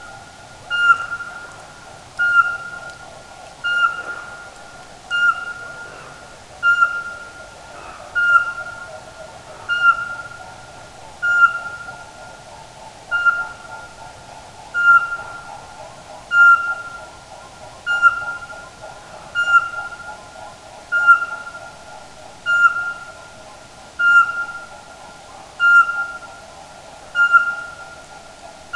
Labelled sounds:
Eurasian Pygmy Owl (Glaucidium passerinum)
- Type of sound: song